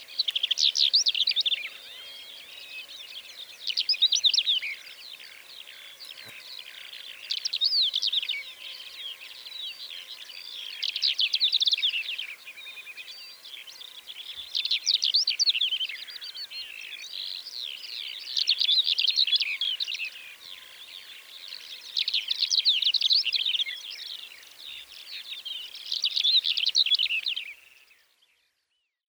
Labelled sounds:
Greater Short-toed Lark (Calandrella brachydactyla)
- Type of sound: song